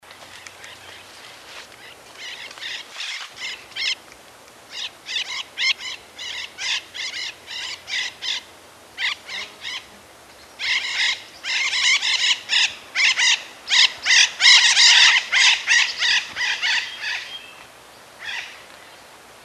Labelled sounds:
Red-shouldered Macaw (Diopsittaca nobilis)
- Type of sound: flight call
- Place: Serra do Ouro, Estação Ecológica de Murici, Murici, Alagoas, Brazil
- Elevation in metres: 220
- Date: 2002-10-09 10:30
- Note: DCB 427-2